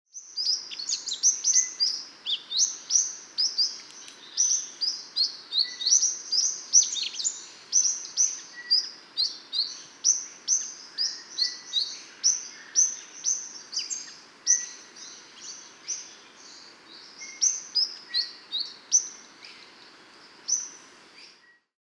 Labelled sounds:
White-tailed Crested Flycatcher (Elminia albonotata)